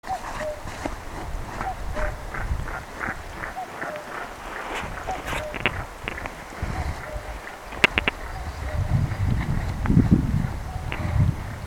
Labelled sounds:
Red-breasted Merganser (Mergus serrator)
- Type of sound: flight call
- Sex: female
- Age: adult
- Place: Momskiy Natsional'nyy Ulus, Sakha Republic, Russian Federation
- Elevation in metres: 440
- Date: 2021-06-16 10:00